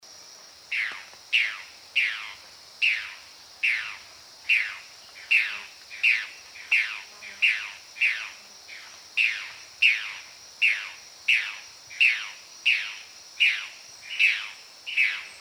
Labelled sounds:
Saturnine Antshrike (Thamnomanes saturninus)
- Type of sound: call
- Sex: female
- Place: Rio Teles Pires, Parque Nacional do Juruena, Apiacás, Mato Grosso, Brazil
- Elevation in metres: 125
- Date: 2008-03-07 9:00
- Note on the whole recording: DCB 614-11